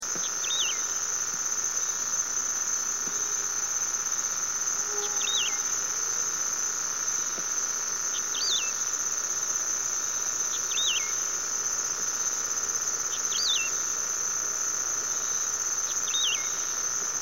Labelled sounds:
Wedge-tailed Grass Finch (Emberizoides herbicola)
- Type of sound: song
- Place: Estacao Experimental de Itapetininga, Sao Paulo State, Brazil
- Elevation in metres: 647